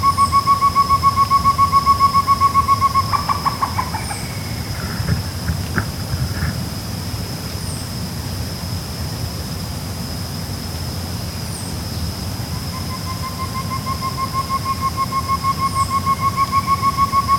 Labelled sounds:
Short-tailed Antthrush (Chamaeza campanisona)
- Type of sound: song